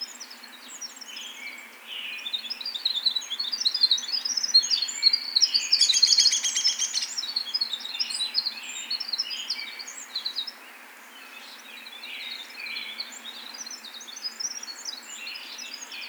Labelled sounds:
Winter Wren (Troglodytes hiemalis)
- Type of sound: song